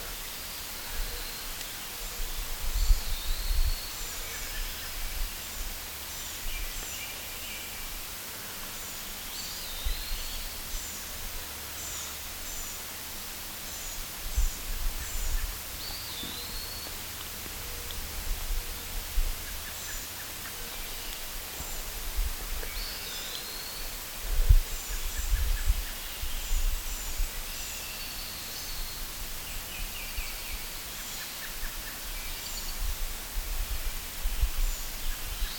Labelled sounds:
Blue-grey Gnatcatcher (Polioptila caerulea)
- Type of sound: call
- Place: Sal J. Prezioso Mountain Lakes Park, North Salem, New York, United States
- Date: 2016-06-11 05:28